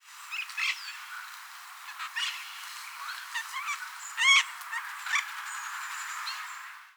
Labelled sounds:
Austral Parakeet (Enicognathus ferrugineus)
- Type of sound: begging call, call
- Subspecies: minor
- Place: Corel, Talca, VII Región, Chile
- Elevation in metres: 550
- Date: 2017-07-22 13:00
- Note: I watched a pair perched on a tree from chatting with a big flock sitted 20 meters from me. I supposed that this is a call to contact with the others